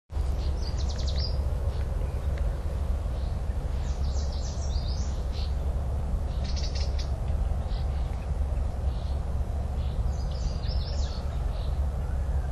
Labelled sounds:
Northern Rough-winged Swallow (Stelgidopteryx serripennis)
- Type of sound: flight call
- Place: Edith Read Sanctuary, Rye, New York, United States
- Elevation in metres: 0
- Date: 2011-07-04 19:20
- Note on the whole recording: Several flying around; American Yellow Warblers are also loud